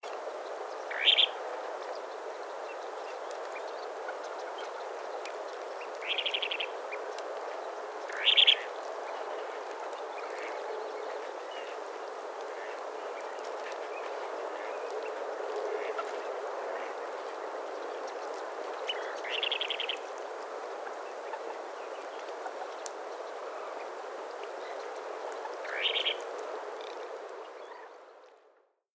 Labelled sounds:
Kentish Plover (Charadrius alexandrinus)
- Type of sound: call
- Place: S´Albufera, Mallorca, Spain
- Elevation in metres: 0
- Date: 2017-03-13 17:45